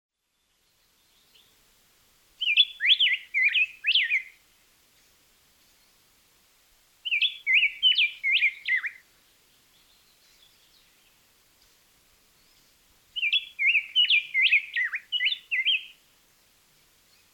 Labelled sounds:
Black-backed Grosbeak (Pheucticus aureoventris)
- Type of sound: Song
- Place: Serrania de Acambuco (camino al Pozo Tuyunti), Tartagal, Salta, Argentina